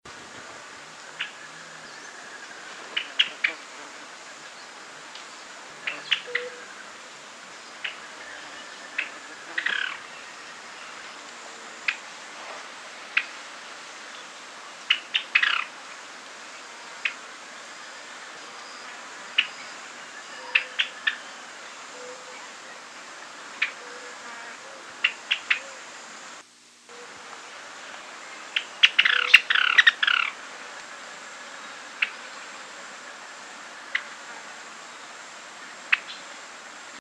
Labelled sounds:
Smoky-fronted Tody-Flycatcher (Poecilotriccus fumifrons)
- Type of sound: call, duet, song
- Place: Rio Itaueiras, Estreito, Maranhão, Brazil
- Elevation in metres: 150
- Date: 2004-05-06 10:05
- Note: DCB 475-3B, natural and after play-back